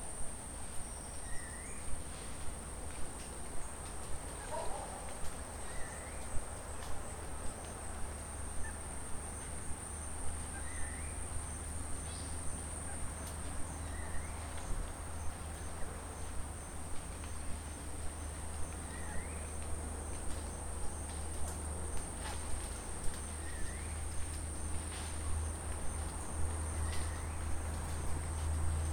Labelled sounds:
Clay-colored Thrush (Turdus grayi)
- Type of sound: call